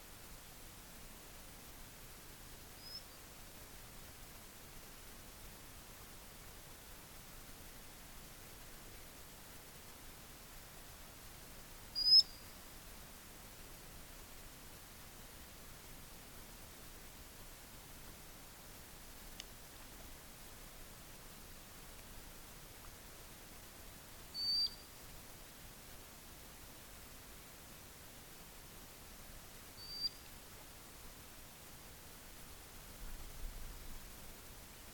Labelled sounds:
Common Sandpiper (Actitis hypoleucos)
- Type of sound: nocturnal flight call
- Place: Derrynafinnia, County Cork, Ireland
- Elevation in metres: 0
- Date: 2021-06-27 00:00
- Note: Single note call